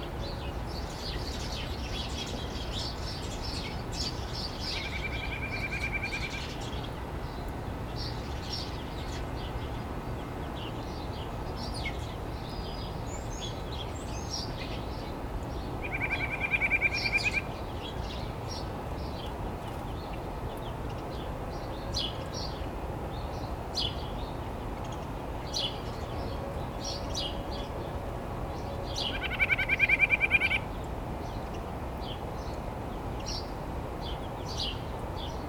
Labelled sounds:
White-breasted Nuthatch (Sitta carolinensis)